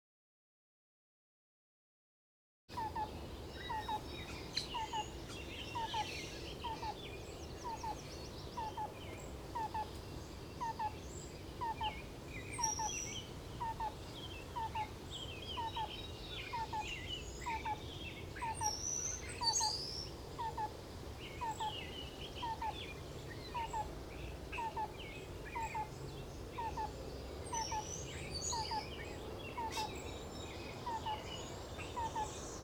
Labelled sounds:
Black-billed Cuckoo (Coccyzus erythropthalmus)
- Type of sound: song
- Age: adult
- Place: Centre Wellington, Wellington County, Ontario, Canada
- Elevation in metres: 335
- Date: 2021-05-27 06:45
- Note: The bird was high in a large soft maple, singing rather softly given the busy and very noisy roadway about 60m away